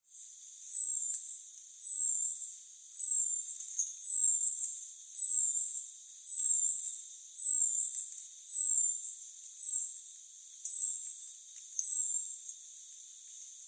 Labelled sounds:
Olive-striped Flycatcher (Mionectes olivaceus)